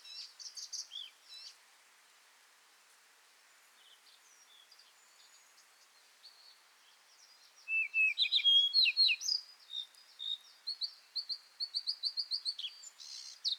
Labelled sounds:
Bluethroat (Luscinia svecica)
- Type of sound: song